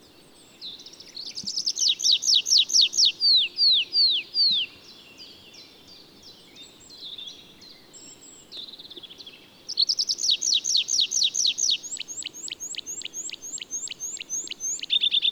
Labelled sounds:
Tree Pipit (Anthus trivialis)
- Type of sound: song